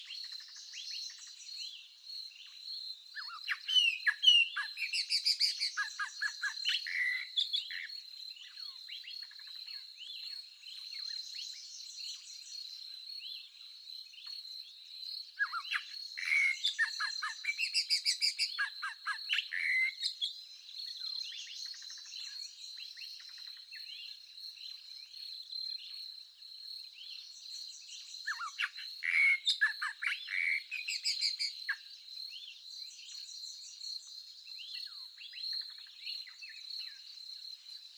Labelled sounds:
Blue Mockingbird (Melanotis caerulescens)
- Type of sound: duet, imitation, song
- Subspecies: caerulescens
- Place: San Pablo Etla, Oaxaca, Mexico
- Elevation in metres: 1700
- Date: 2021-06-02 07:00
- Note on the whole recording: wildtronics Mono Amplified Tascam Dr 05